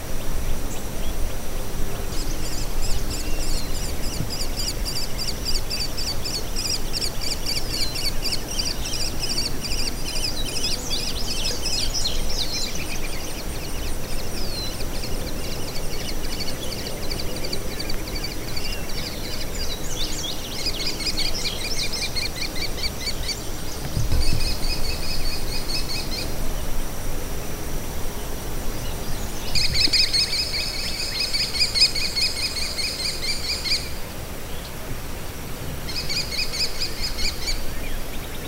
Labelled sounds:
American Kestrel (Falco sparverius)